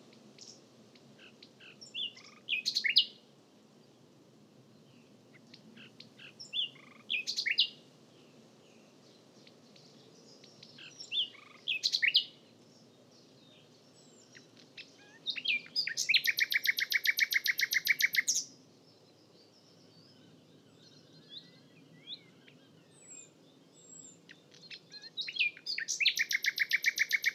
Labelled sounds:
Common Nightingale (Luscinia megarhynchos)
- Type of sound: song